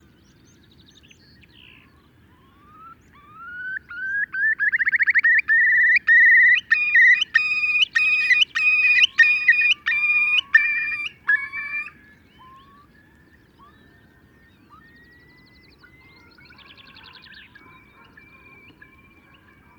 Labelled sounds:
Eurasian Curlew (Numenius arquata)
- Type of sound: song
- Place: Northumberland, United Kingdom
- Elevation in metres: 340
- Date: 2016-04-15 07:30
- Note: bubbling display flight